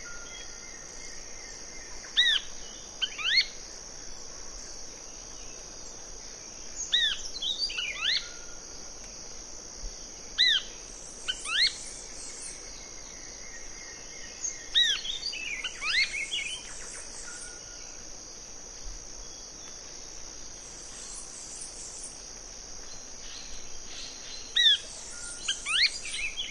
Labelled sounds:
Plain-crowned Spinetail (Synallaxis gujanensis)
- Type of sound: song